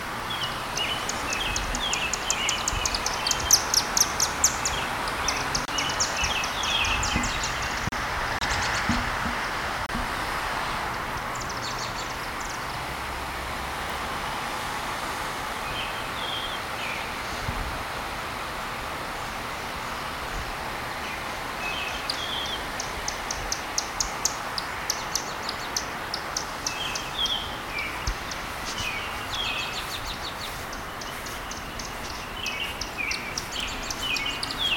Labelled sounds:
Chimney Swift (Chaetura pelagica)
- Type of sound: call
- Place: Rahway, Union County, New Jersey, United States
- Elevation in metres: 10
- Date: 2020-06-08 20:00